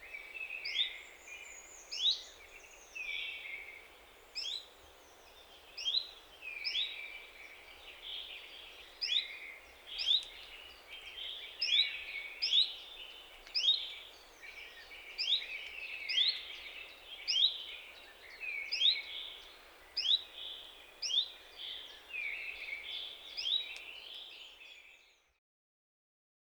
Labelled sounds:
Common Chiffchaff (Phylloscopus collybita)
- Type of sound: call